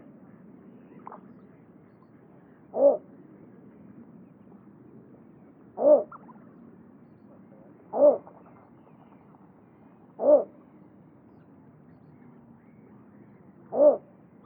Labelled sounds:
Little Bittern (Ixobrychus minutus)
- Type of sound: song